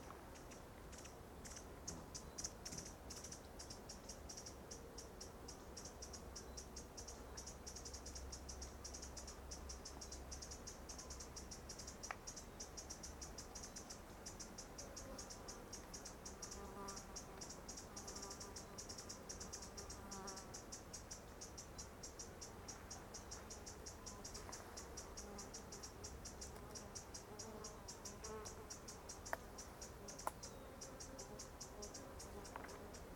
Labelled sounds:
Cinnamon Hummingbird (Amazilia rutila)
- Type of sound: alarm call
- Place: San Antonio de Oriente, Departamento de Francisco Morazán, Honduras
- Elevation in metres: 750
- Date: 2016-12-29 09:00
- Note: Recording unmodified. Habitat was dry scrub/shrub forest with scattered homesteads. This bird responded aggressively to a pygmy-owl imitation